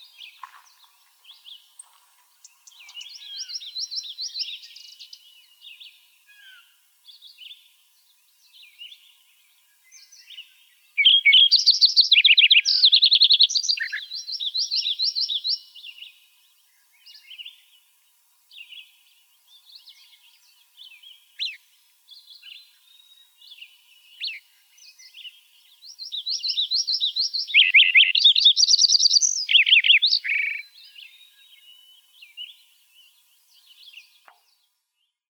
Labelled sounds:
Lincoln's Sparrow (Melospiza lincolnii)
- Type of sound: song